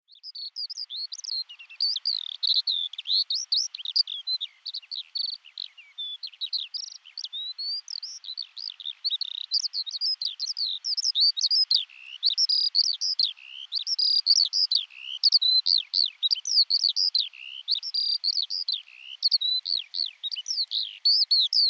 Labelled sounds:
Eurasian Skylark (Alauda arvensis)
- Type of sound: song
- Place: Lagoa de Traba, Laxe, Galicia, Spain
- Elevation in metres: 10
- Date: 2023-04-07 15:00